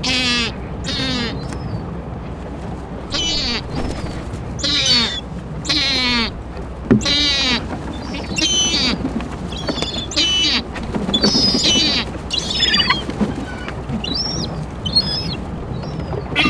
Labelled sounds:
Caspian Gull (Larus cachinnans)
- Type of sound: call